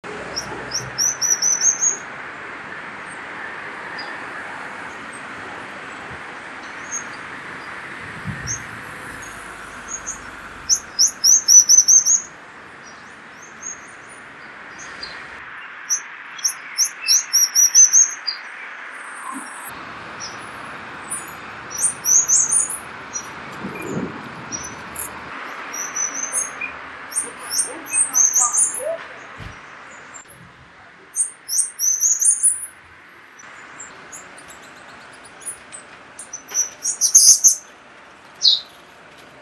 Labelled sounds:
Crowned Slaty Flycatcher (Griseotyrannus aurantioatrocristatus)
- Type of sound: song
- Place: Goiânia, Goiás, Fazenda Lageado, Brazil
- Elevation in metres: 800
- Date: 2018-01-08 08:45